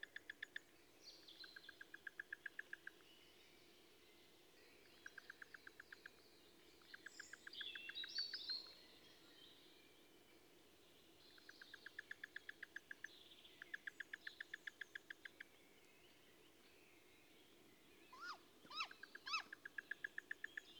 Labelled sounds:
Great Grey Owl (Strix nebulosa)